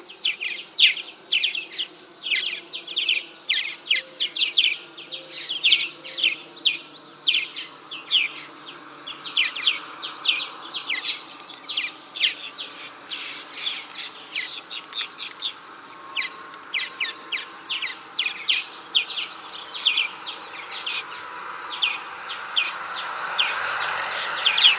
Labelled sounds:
Purple Martin (Progne subis)
- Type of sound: song